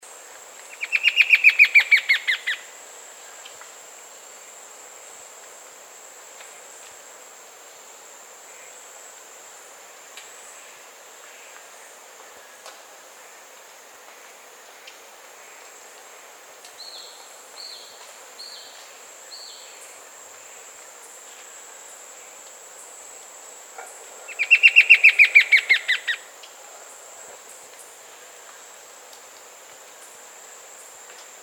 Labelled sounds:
Todd's Antwren (Herpsilochmus stictocephalus)
- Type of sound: song
- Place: Iwokrama Forest, Guyana
- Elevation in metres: 80
- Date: 2006-11-23 09:09